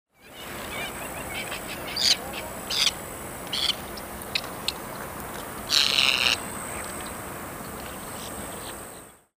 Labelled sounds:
Forster's Tern (Sterna forsteri)
- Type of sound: call, flight call
- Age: juvenile
- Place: Viera Wetlands, Florida, United States
- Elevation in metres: 10
- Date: 2016-12-12 09:53
- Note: short flight, landed before last call, immature I think